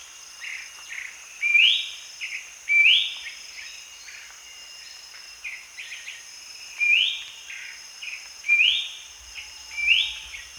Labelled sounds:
Ferruginous Babbler (Pellorneum bicolor)
- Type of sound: song